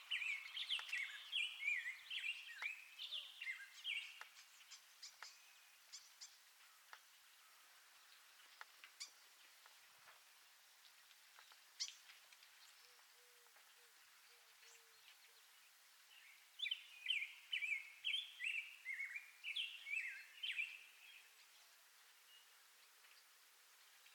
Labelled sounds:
Black-headed Grosbeak (Pheucticus melanocephalus)
- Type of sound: song